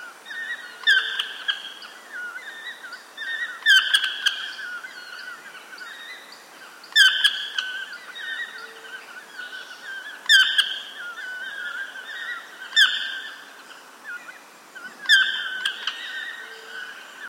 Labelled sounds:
Yellow-throated Toucan (Ramphastos ambiguus)
- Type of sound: song